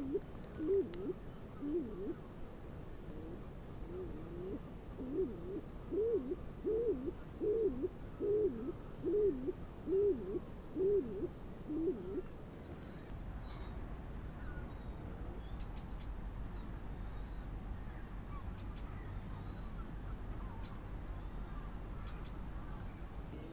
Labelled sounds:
Stock Dove (Columba oenas)
- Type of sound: call